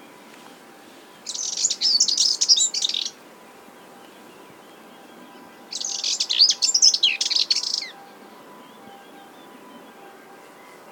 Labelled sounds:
Moltoni's Warbler (Curruca subalpina)
- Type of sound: song